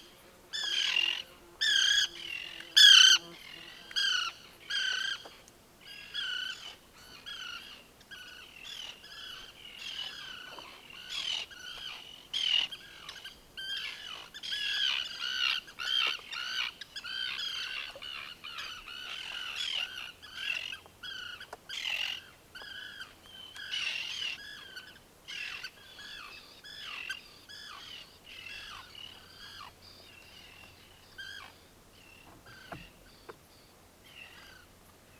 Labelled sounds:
Common Tern (Sterna hirundo)